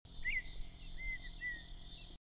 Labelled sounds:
Red-winged Tinamou (Rhynchotus rufescens)
- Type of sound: call
- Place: Laguna Blanca, Dep. San Pedro, Paraguay
- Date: 2008-10-20